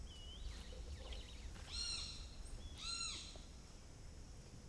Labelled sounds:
Great Kiskadee (Pitangus sulphuratus)
- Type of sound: song
- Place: Portobelo, Provincia de Colón, Panama
- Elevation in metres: 70
- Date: 2017-09-23 09:00
- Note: ID help please